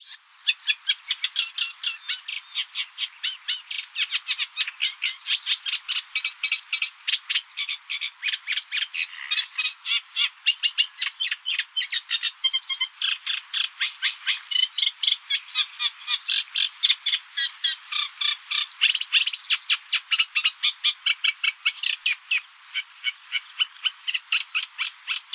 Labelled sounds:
Eurasian Reed Warbler (Acrocephalus scirpaceus)
- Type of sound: song
- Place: Salzwiesen, Esperstedt, Thueringen, Germany
- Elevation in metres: 121
- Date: 2008-05-26
- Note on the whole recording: In extended reeds